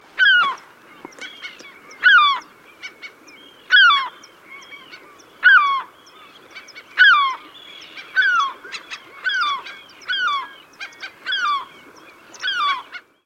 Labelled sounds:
European Herring Gull (Larus argentatus)
- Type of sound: call
- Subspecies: argentatus
- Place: Rihtniemi, Pyhäranta, Southwestern Finland, Finland
- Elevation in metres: 0
- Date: 2011-06-17 07:00